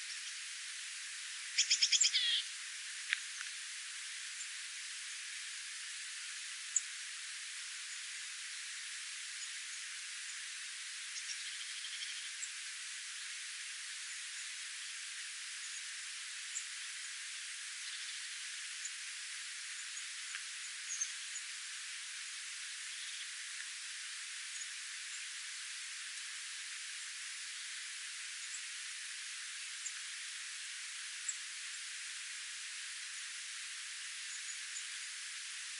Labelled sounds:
Willow Tit (Poecile montanus)
- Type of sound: call